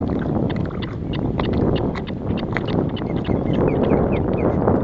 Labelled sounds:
Western Osprey (Pandion haliaetus)
- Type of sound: call
- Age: juvenile
- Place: Yurinskiy rayon, Mari El Republic, Russian Federation
- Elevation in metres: 60
- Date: 2013-06-16 09:00
- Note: on the nest 2-3 day chiks call